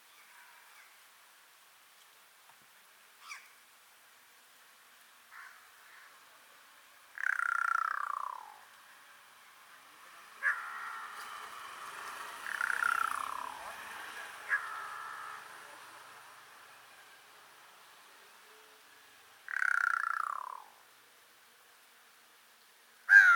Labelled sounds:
Indian Jungle Crow (Corvus culminatus)
- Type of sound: call